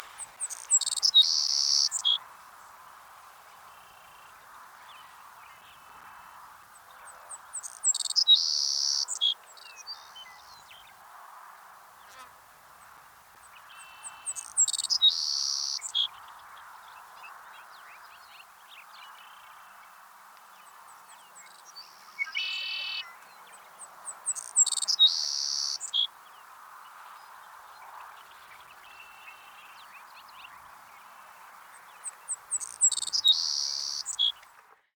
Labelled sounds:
Savannah Sparrow (Passerculus sandwichensis)
- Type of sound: song
- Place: Carpenter Ranch, Routt County, Colorado, United States
- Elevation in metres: 2000
- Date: 2017-06-03 10:44
- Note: Natural vocalization from a wet native grass field